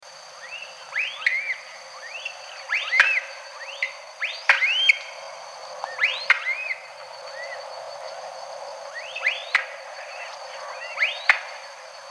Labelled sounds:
Rufous-bellied Chachalaca (Ortalis wagleri)
- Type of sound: call
- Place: Microondas El Indio, Sinaloa, Mexico
- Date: 1999-11-20